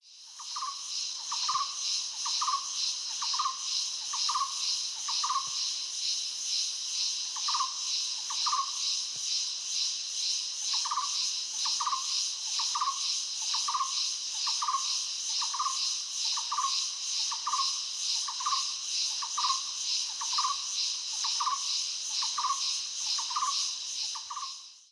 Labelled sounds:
Black-browed Barbet (Psilopogon oorti)
- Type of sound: song
- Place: Fraser's Hill, Pahang, Malaysia
- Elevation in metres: 1220
- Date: 1988-03-17 12:00